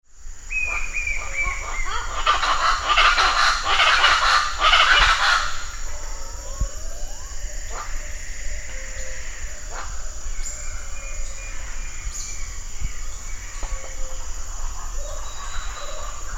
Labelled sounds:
Speckled Chachalaca (Ortalis guttata)
- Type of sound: song?
- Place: Explorama Lodge, Loreto, Peru
- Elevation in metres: 100
- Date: 2009-01-01 6:10
- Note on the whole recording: Note the quiet, clear rising note at the end of the song bursts